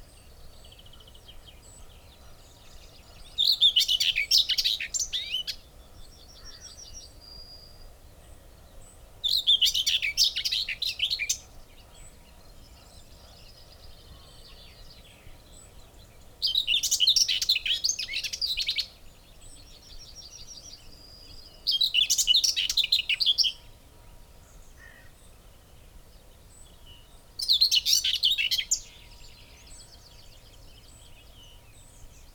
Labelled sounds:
Common Whitethroat (Curruca communis)
- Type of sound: song